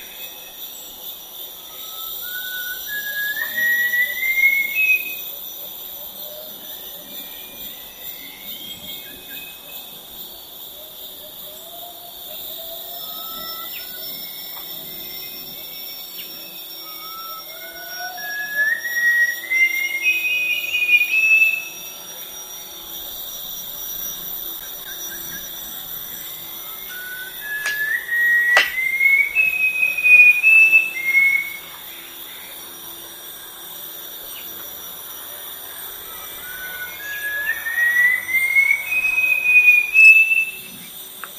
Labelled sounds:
Sooty-capped Babbler (Malacopteron affine)
- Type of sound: song
- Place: Taman Negara, Pahang, Malaysia
- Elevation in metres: 100
- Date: 2014-07-30 07:30